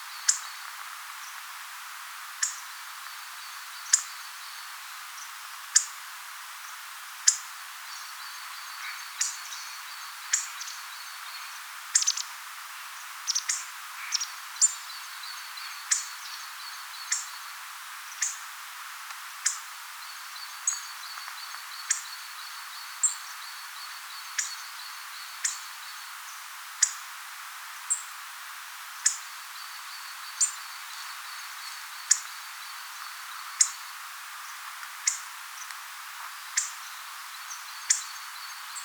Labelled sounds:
Hawfinch (Coccothraustes coccothraustes)
- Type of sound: call
- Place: Rechka Mishiha village at Baikal Ringing Station, Tankhoy, Irkutsk, Russian Federation
- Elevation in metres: 461
- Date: 2018-05-26 06:38